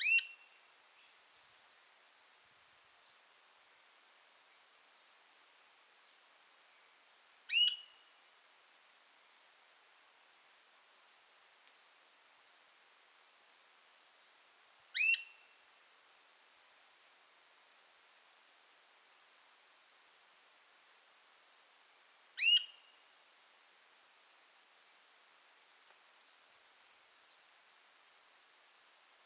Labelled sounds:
Nutting's Flycatcher (Myiarchus nuttingi)
- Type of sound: call